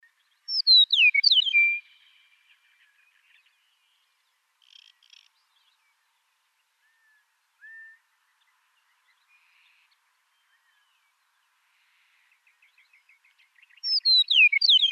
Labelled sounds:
Eastern Meadowlark (Sturnella magna)
- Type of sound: song
- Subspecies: lilianae
- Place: State Line Road, Hidalgo County, New Mexico, United States
- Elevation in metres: 1200
- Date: 2015-06-10 05:47
- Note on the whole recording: singing from the top of a short yucca stalk